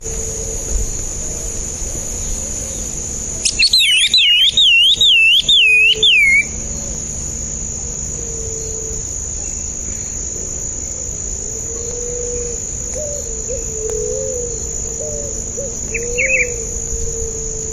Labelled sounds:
Rufous-browed Peppershrike (Cyclarhis gujanensis)
- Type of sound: call
- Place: Arenitas Blancas, Salto, Uruguay
- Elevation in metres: 10
- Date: 2011-02-18 10:00